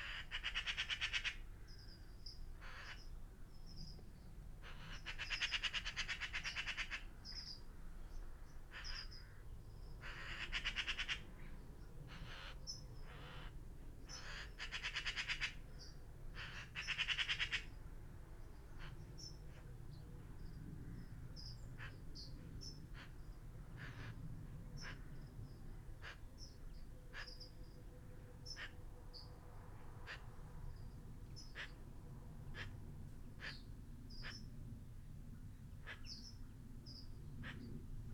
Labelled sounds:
Eurasian Magpie (Pica pica)
- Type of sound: call